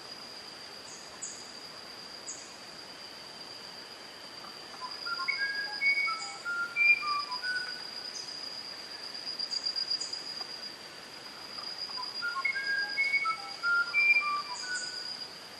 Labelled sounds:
Musician Wren (Cyphorhinus arada)
- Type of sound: song